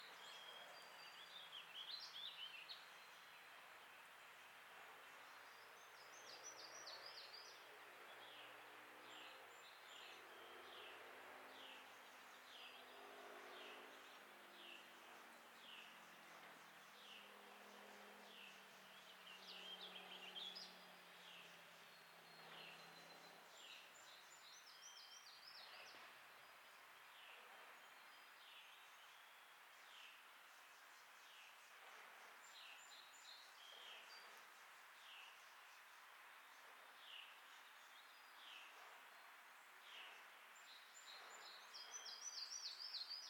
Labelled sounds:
Warbling Vireo (Vireo gilvus)
- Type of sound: song
- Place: Pittsburgh, Allegheny County, Pennsylvania, United States
- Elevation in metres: 220
- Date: 2020-04-25 11:30